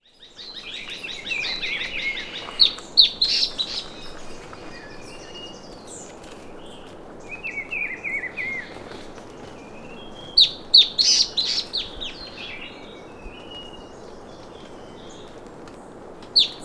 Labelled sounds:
Streak-headed Antbird (Drymophila striaticeps)
- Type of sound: song
- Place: San Isidro lodge, Napo, Ecuador
- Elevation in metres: 2200
- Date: 2011-06-11 07:00